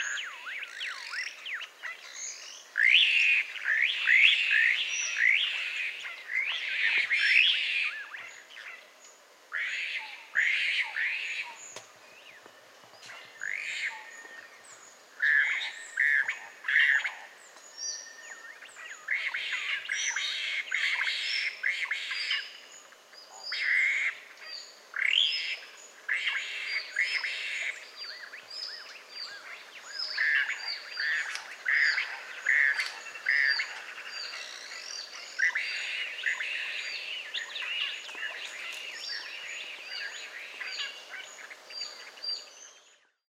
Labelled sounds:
Retz's Helmetshrike (Prionops retzii)
- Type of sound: call